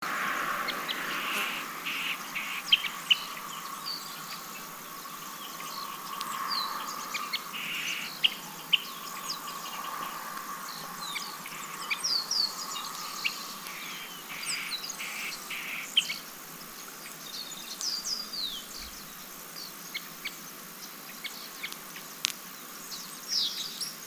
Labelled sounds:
Rufous-sided Crake (Laterallus melanophaius)
- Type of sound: alarm call, call, song
- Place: Montanha, Espírito Santo, Brazil
- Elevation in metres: 190
- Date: 2018-03-03 16:00
- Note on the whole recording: FCF2397 - Fonoteca Casa da Floresta